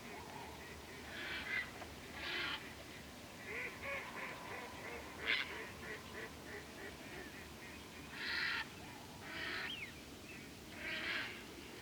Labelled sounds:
Grey Heron (Ardea cinerea)